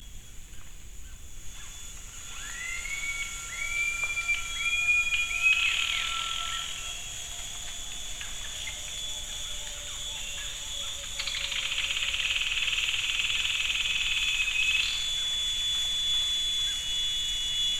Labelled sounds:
Blue-necked Jacamar (Galbula cyanicollis)
- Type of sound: song
- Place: Rio Cristalino Jungle Lodge, Mato Grosso, Brazil
- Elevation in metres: 200
- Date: 2005-07-25 09:30
- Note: ID certainty 100%. (Archiv. tape 375 side A track 34 seq. B)